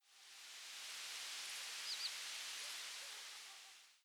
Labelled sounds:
Wood Sandpiper (Tringa glareola)
- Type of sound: flight call
- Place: Gmina Ustrzyki Dolne (near Brzegi Dolne), bieszczadzki, Województwo podkarpackie, Poland
- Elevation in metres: 440
- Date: 2019-08-03 02:36
- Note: Recorded at night in the small mountain village, high and low pass filters, ZOOM H1